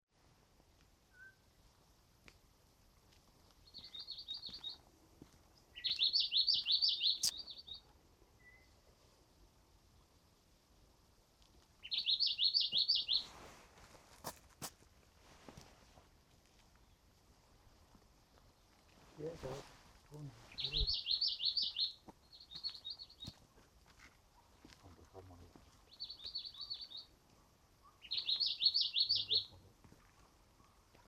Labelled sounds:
Rufous-throated Wren-Babbler (Spelaeornis caudatus)
- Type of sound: call
- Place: Lava, Darjeeling, West Bengal, India
- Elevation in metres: 2000
- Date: 2016-03-07 08:00